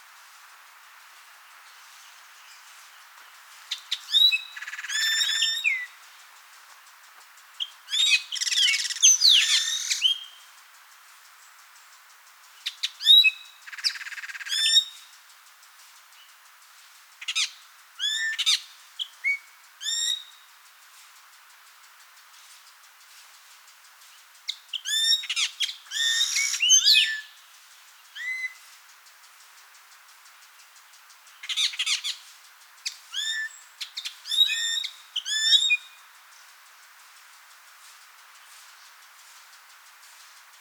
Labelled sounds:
Austral Blackbird (Curaeus curaeus)
- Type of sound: song